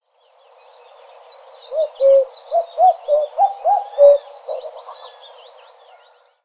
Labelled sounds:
Common Cuckoo (Cuculus canorus)
- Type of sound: song
- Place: Dellstedter Moor, Germany
- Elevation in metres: 0
- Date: 2013-06-11 04:56
- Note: Sound trapped in a swamp at the rim of a raised bog, with some open water and some shrubs and trees. Aggressive song